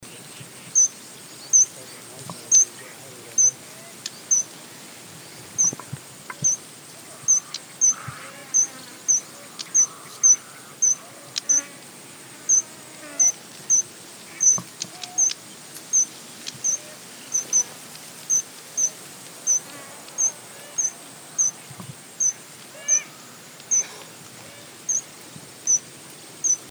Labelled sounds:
Red Avadavat (Amandava amandava)
- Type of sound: call
- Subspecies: punicea
- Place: Kratie, Cambodia
- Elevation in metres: 10
- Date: 2013-03-13 16:06